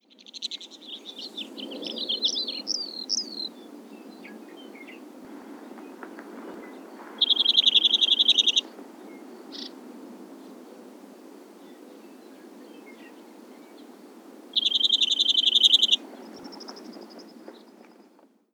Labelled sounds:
Rock Wren (Salpinctes obsoletus)
- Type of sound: song
- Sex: male
- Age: adult
- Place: Carrizo Plain National Monument, Santa Margarita, San Luis Obispo County, California, United States
- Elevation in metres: 700
- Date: 2020-05-03 7:34
- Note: Bird foraging on rock formation. (Sennheiser ME62 omni mic, 24 inch Roché parabola, Marantz PMD 661)